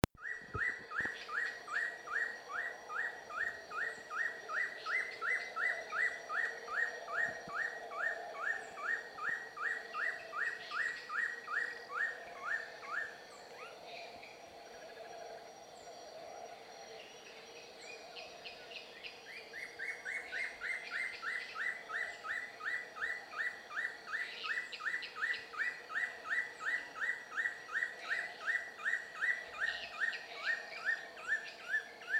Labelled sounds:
Buff-throated Woodcreeper (Xiphorhynchus guttatus)
- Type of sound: call, song
- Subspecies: guttatoides
- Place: Parauapebas, State of Pará, Brazil
- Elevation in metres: 200
- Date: 2019-09-25 07:30